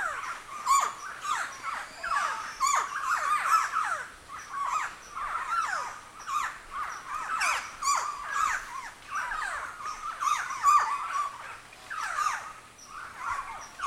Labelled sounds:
Montezuma Oropendola (Psarocolius montezuma)
- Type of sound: call